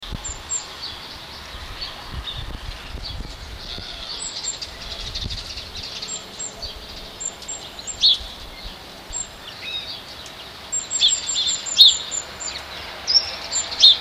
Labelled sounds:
Common Firecrest (Regulus ignicapilla)
- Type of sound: call, song
- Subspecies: ignicapilla
- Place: Parentis-en-Born, Landes forest, Aquitaine, France
- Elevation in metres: 40
- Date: 2013-04-18 14:00
- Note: Not modified recording. Bird foraging in small yew tree